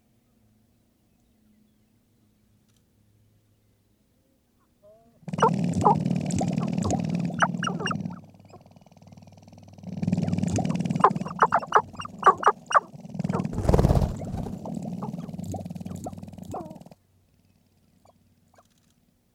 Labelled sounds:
Sharp-tailed Grouse (Tympanuchus phasianellus)
- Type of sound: song